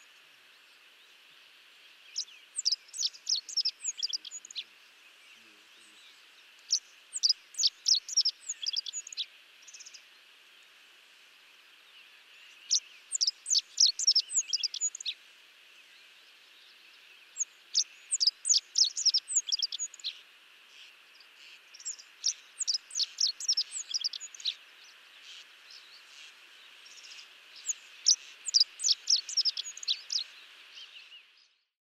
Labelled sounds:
Godlewski's Bunting (Emberiza godlewskii)
- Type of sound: song